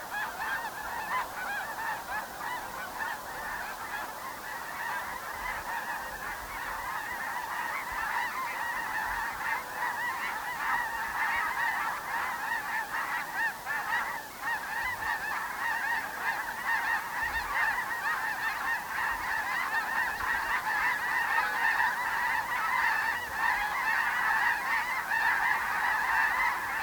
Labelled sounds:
Snow Goose (Anser caerulescens)
- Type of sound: call